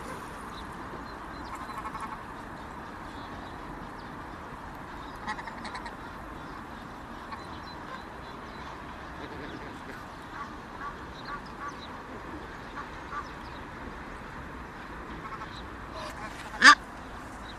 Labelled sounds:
Pink-footed Goose (Anser brachyrhynchus)
- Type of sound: call